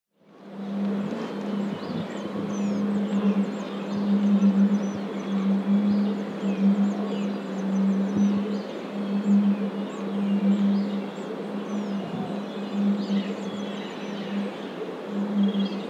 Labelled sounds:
Red-ruffed Fruitcrow (Pyroderus scutatus)